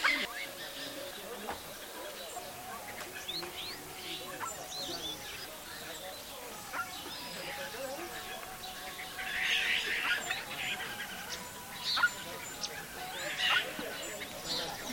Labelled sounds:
Tibetan Eared Pheasant (Crossoptilon harmani)